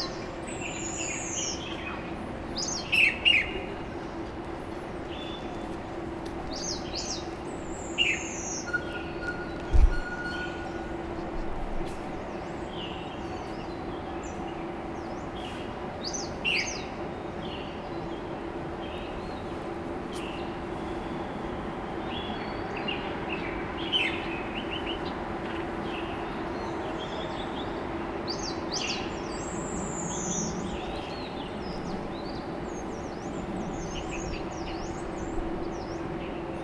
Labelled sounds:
Hume's Leaf Warbler (Phylloscopus humei)